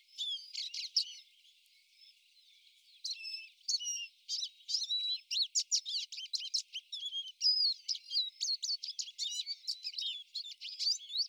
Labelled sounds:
Lesser Goldfinch (Spinus psaltria)
- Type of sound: song